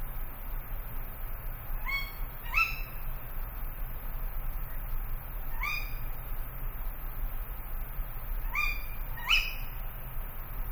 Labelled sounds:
Tawny Owl (Strix aluco)